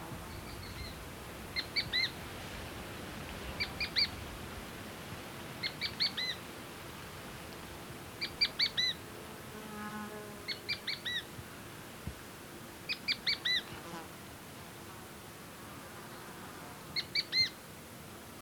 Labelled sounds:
Rusty-headed Spinetail (Synallaxis fuscorufa)
- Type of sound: song